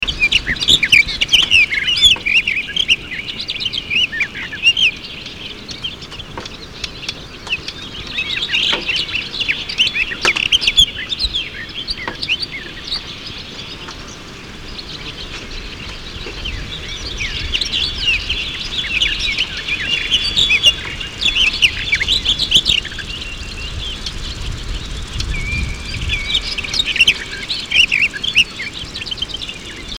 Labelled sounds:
Garden Warbler (Sylvia borin)
- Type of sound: song
- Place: Takenetorp, Högboda, Värmland, Sweden
- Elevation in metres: 20
- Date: 1990-06-24 8:30